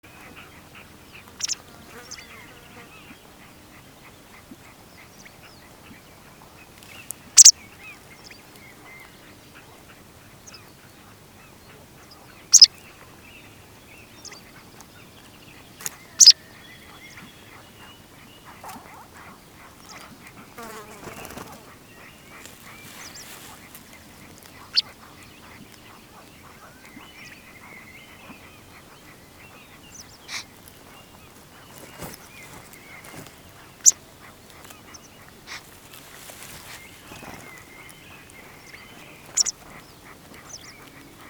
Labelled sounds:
White Wagtail (Motacilla alba)
- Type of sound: call
- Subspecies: alba
- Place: Vorotynskiy rayon, Nizhegorodskaya oblast', Russian Federation
- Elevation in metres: 60
- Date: 2015-06-24 15:00